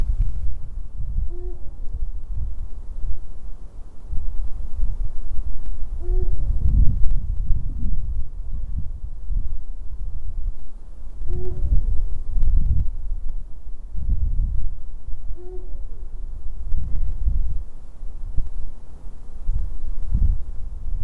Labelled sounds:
Eurasian Eagle-Owl (Bubo bubo)
- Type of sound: song
- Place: Toulon, Var, Provence-Alpes-Côte d'Azur, France
- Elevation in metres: 260
- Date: 2018-12-26 17:30
- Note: My first recording. With Tascam DR05. Noise from the city below